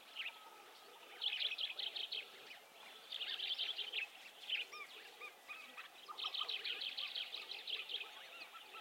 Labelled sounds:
Sahel Bush Sparrow (Gymnoris dentata)
- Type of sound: song
- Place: West Gonja, Northern Region, Ghana
- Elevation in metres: 240
- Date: 2023-01-08 07:30